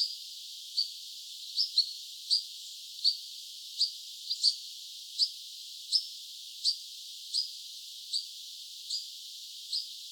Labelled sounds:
European Pied Flycatcher (Ficedula hypoleuca)
- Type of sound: call